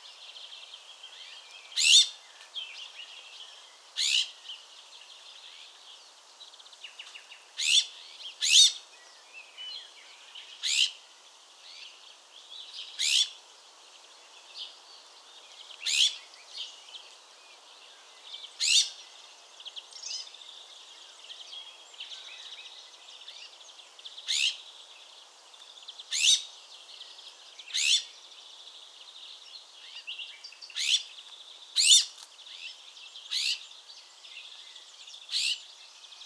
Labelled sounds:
Iberian Magpie (Cyanopica cooki)
- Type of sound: call